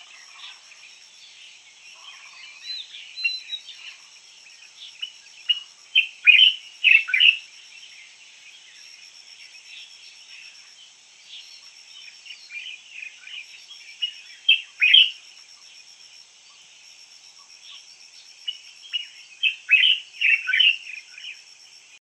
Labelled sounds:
Light-vented Bulbul (Pycnonotus sinensis)
- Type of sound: song